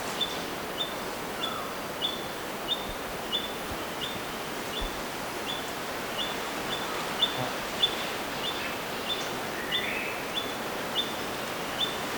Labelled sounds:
Olive Sunbird (Cyanomitra olivacea)
- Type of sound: call
- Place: Vikongwa camp and general area, Ndundulu, Udzungwa Mts, Tanzania
- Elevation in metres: 1530
- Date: 2018-11-04 12:40